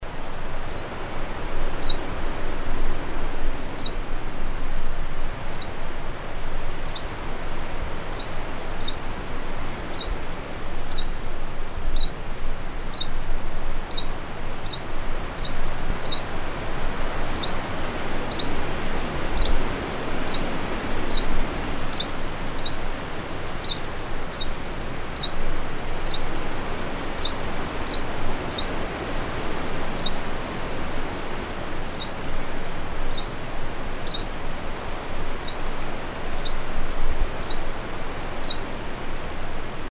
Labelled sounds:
Whistler's Warbler (Phylloscopus whistleri)
- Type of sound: call
- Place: Eaglenest Wildlife Sanctuary, Arunachal Pradesh, India
- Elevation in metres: 2800
- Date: 2011-04-22 10:00
- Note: the bird was observed making these calls